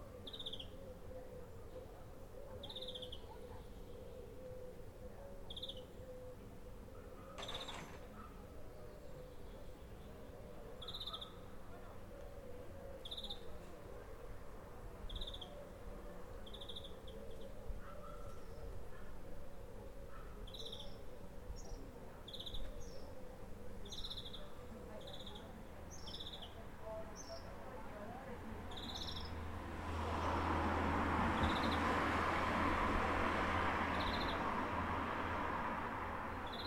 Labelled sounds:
European Greenfinch (Chloris chloris)
- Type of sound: call